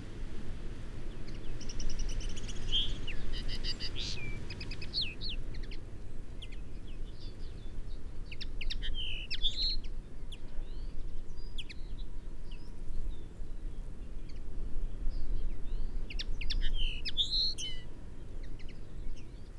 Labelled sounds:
Common Linnet (Linaria cannabina)